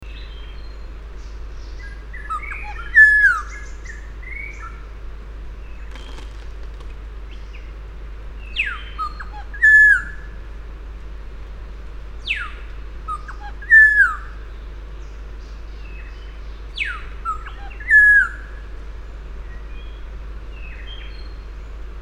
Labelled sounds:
Black-hooded Oriole (Oriolus xanthornus)
- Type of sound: song
- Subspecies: xanthornus
- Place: Cát Tiên National Park, Tân Phú, Dong Nai, Vietnam
- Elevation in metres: 140
- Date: 2017-02-05 08:09